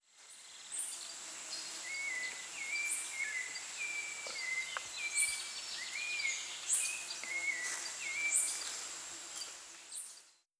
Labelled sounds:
White-necked Thrush (Turdus albicollis)
- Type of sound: song
- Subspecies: phaeopygus
- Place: Kabalebo, Suriname
- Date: 2023-02-22 11:00